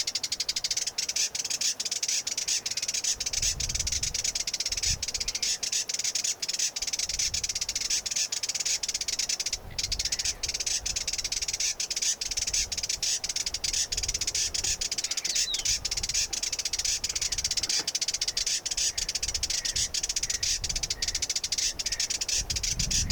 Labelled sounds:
Sardinian Warbler (Curruca melanocephala)
- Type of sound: call